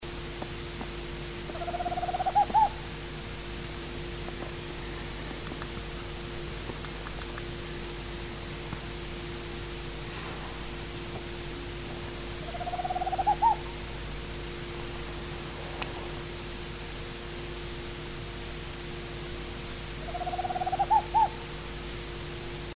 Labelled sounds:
Tropical Screech Owl (Megascops choliba)
- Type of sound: song
- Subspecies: wetmorei
- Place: Tucumán: Quilmes road, Argentina
- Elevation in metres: 1770
- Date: 2010-03-01